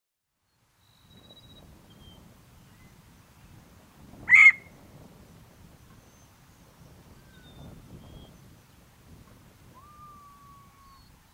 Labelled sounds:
Scaled Quail (Callipepla squamata)
- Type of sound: call, song
- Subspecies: pallida
- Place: Las Cienagas NCA, Santa Cruz County, Arizona, United States
- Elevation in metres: 1400
- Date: 2010-08-06 17:58
- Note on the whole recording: The bird was calling from atop a signpost, about 2m above the ground